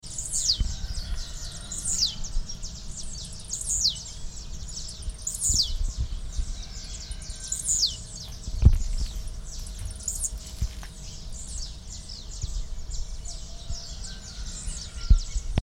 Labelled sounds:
Blue-black Grassquit (Volatinia jacarina)
- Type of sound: call
- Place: Iporá, State of Goiás, Brazil
- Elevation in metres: 650
- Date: 2011-12-31 5:55
- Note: Specimen was recorded in Faculdade de Iporá, FAI